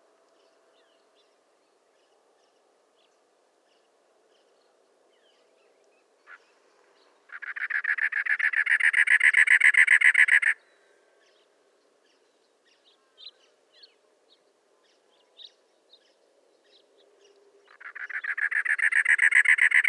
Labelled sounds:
Cactus Wren (Campylorhynchus brunneicapillus)